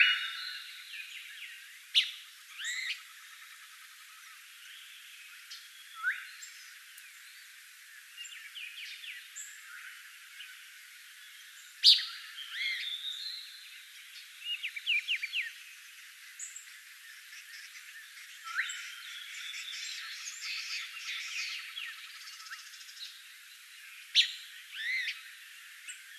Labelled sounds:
Pacific Elaenia (Myiopagis subplacens)
- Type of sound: call